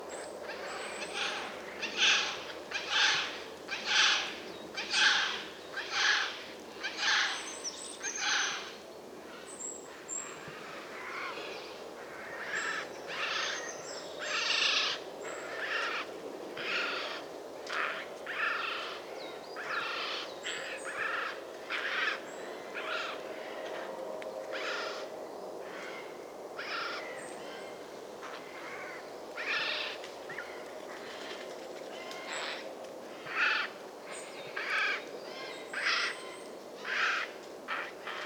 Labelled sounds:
Eurasian Jay (Garrulus glandarius)
- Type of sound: call, imitation, song
- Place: Grande-Rivière Château, Jura, Bourgogne-Franche-Comté, France
- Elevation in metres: 1100
- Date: 2021-04-05 07:00